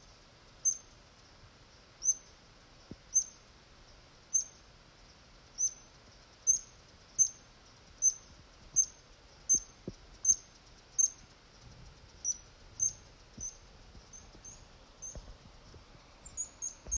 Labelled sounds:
Blue-throated Mountaingem (Lampornis clemenciae)
- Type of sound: call